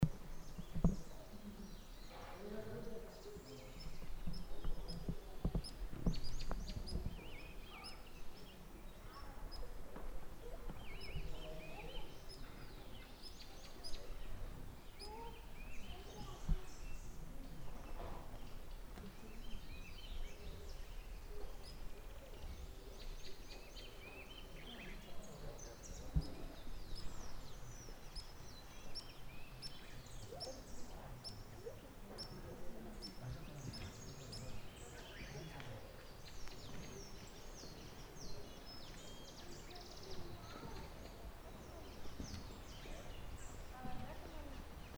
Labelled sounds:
Wedge-tailed Hillstar (Oreotrochilus adela)
- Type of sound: call
- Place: Yavi, Jujuy, Argentina
- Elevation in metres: 3500
- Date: 2012-02-14 13:00